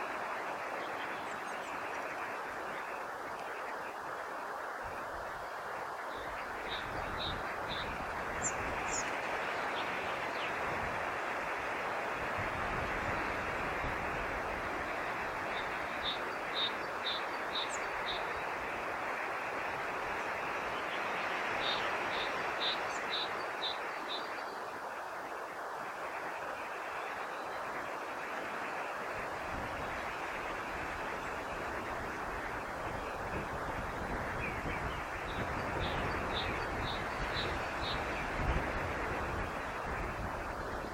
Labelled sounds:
Semicollared Flycatcher (Ficedula semitorquata)
- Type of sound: song